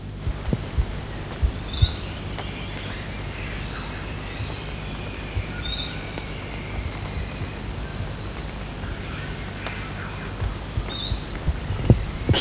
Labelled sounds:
Forest Elaenia (Myiopagis gaimardii)
- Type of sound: song
- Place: Cocha Cashu Biological Station, Manu National Park, Peru
- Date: 2001-08-24
- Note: Habitat: Evergreen lowland forest, Flood plain forest. Ref: CC4A08